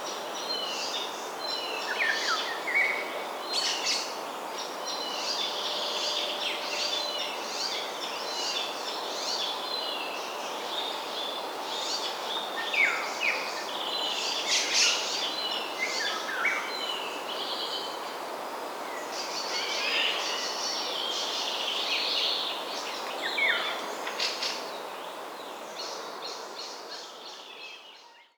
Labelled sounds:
Eurasian Golden Oriole (Oriolus oriolus)